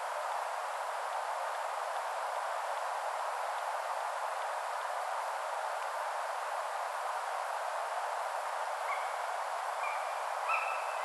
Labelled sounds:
Tawny Owl (Strix aluco)
- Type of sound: call